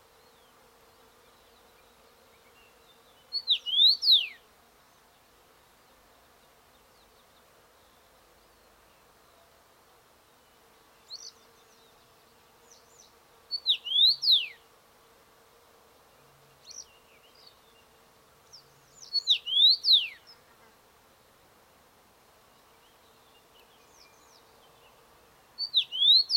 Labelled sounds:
Common Rosefinch (Carpodacus erythrinus)
- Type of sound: song